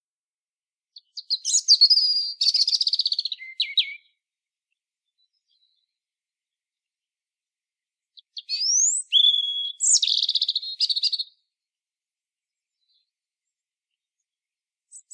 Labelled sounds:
European Robin (Erithacus rubecula)
- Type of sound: song
- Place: Essen-Werden, Ruhrgebiet, Nordrhein-Westfalen, Germany
- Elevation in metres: 120
- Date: 2016-04-09 05:13